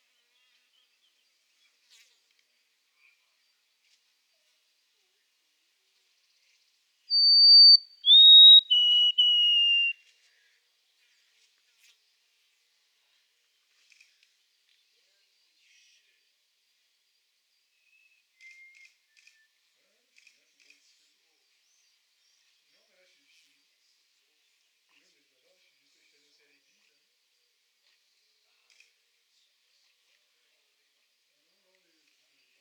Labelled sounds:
White-throated Sparrow (Zonotrichia albicollis)
- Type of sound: song